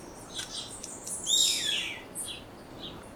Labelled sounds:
Yellow-headed Caracara (Milvago chimachima)
- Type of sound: song
- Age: adult
- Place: São Sebastião, Praia da Juréia São Paulo-SP Brasil, Brazil
- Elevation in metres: 10
- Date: 2022-09-26 7:22
- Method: in the hand